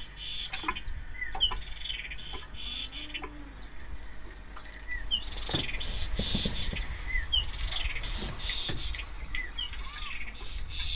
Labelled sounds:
Apolinar's Wren (Cistothorus apolinari)
- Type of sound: song